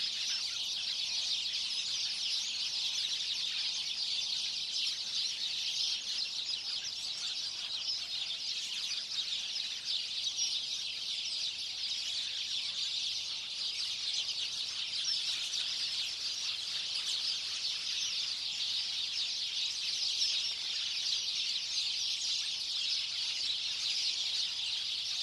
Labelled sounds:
Spanish Sparrow (Passer hispaniolensis)